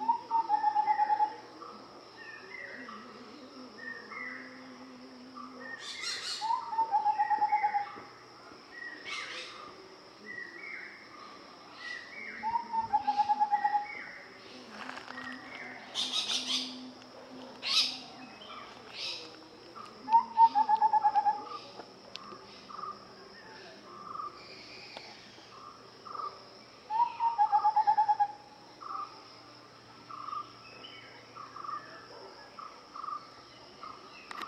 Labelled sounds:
Indian Scimitar Babbler (Pomatorhinus horsfieldii)
- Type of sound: call